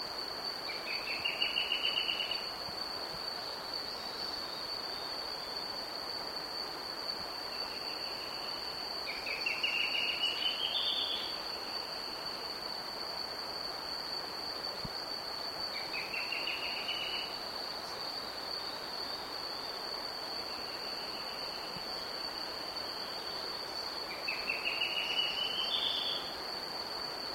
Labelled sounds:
Dusky Antbird (Cercomacroides tyrannina)
- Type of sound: song
- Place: Entrada Isla Vista, Rivas, Nicaragua
- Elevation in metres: 50
- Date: 2014-11-06 08:00